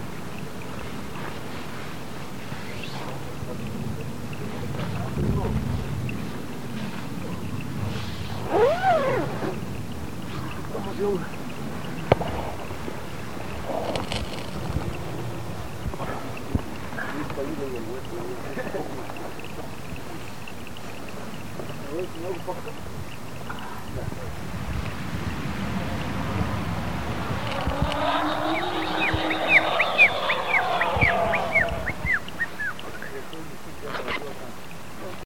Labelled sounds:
Jameson's Snipe (Gallinago jamesoni)